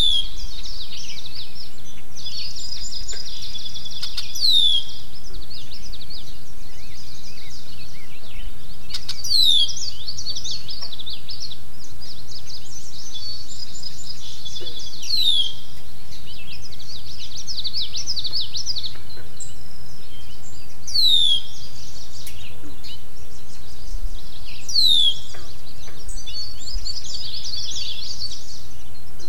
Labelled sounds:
Red-winged Blackbird (Agelaius phoeniceus)